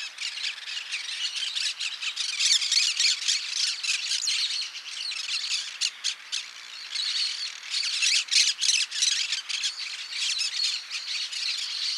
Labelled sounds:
Cliff Parakeet (Myiopsitta luchsi)